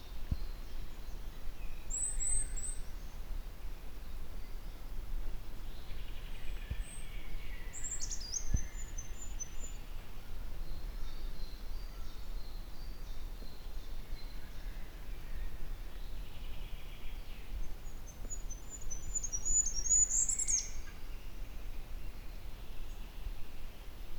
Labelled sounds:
Goldcrest (Regulus regulus)
- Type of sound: call, song
- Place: Brandenburg (near Gartz (Oder)), Gryfino County, Brandenburg, Germany
- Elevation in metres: 30
- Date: 2017-05-06 12:00